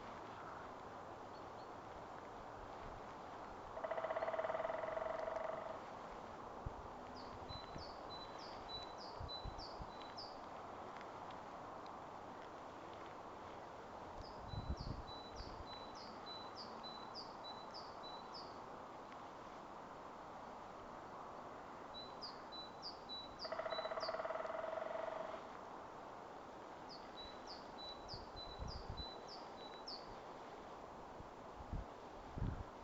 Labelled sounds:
Great Tit (Parus major)
- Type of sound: song